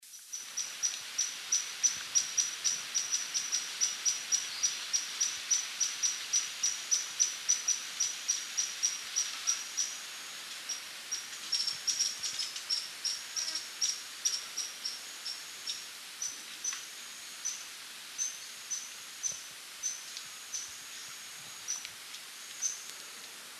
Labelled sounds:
Long-tailed Woodnymph (Thalurania watertonii)
- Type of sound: call, song
- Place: Serra do Quengo, Usina Frei Caneca, Jaqueira, Pernambuco, Brazil
- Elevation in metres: 710
- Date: 2003-09-29 11:55
- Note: DCB 456-23,song male,calls female